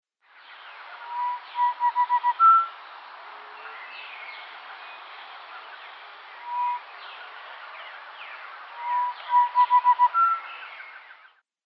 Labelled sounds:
Niceforo's Wren (Thryophilus nicefori)
- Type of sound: song
- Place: Barrio El Poblado (alrededores de San Gil), Vereda Buenos Aires, municipio San Gil, Santander, Colombia
- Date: 2000-03-07
- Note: Response to play back